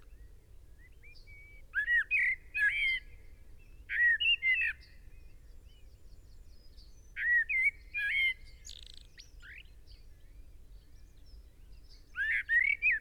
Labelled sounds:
Common Blackbird (Turdus merula)
- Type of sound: song